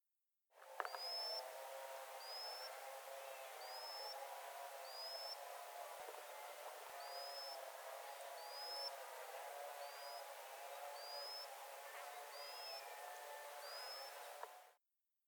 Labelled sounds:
Common Sandpiper (Actitis hypoleucos)
- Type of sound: call
- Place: Ewang, Suli, Indonesia
- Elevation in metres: 60
- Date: 2019-01-07 10:00
- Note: Edits: High Pass Filter, New Peak Amplitude :-3dB, 0.5s Fade-in, Fade-out and Silence Habitat: open field near the lake, cows were grazing with cowpies everywhere (note fly buzzing noises), few meters away from residential areas (ie. houses)